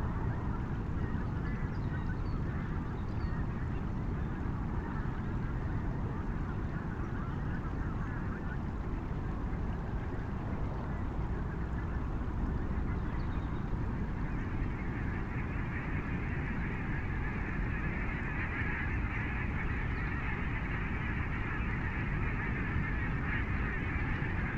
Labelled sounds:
Pink-footed Goose (Anser brachyrhynchus)